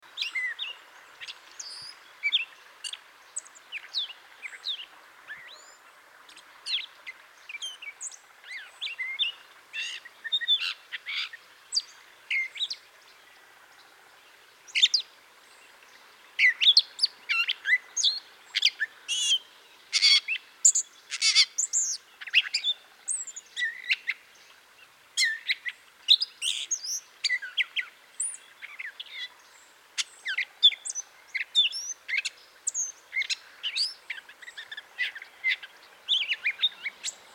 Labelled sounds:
Grey Catbird (Dumetella carolinensis)
- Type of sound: song
- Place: Wild River State Park, Chisago County, Minnesota, United States
- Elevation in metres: 260
- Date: 2014-05-10 06:10
- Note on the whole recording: Singing from along riverside trail in thick vegetation about 5m away from me. Initially singing with full voice, but the last part is quite soft and whisper-y. Recorded with Olympus LS-10S and parabolic reflector. Light filtering of low frequencies